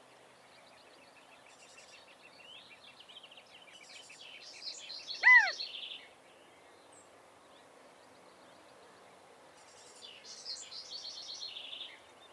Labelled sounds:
California Quail (Callipepla californica)
- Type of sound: call